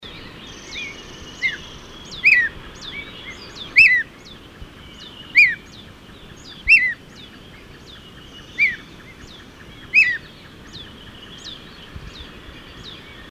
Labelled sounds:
Smoky Bush Tyrant (Myiotheretes fumigatus)
- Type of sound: dawn song
- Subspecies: fumigatus
- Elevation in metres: 2100
- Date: 1991-12-18 05:50